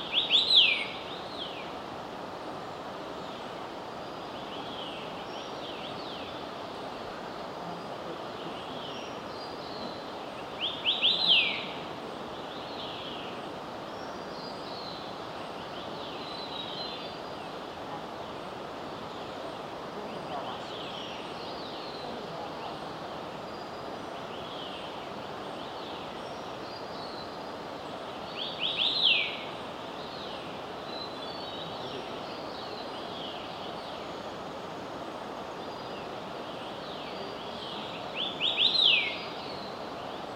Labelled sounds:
White-eared Sibia (Heterophasia auricularis)
- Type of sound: song